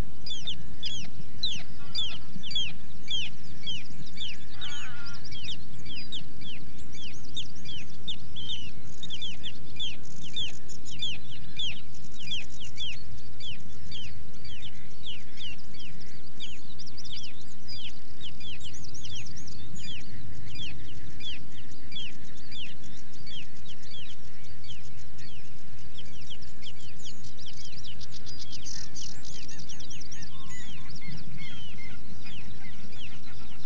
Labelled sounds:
Arctic Tern (Sterna paradisaea)
- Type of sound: flight call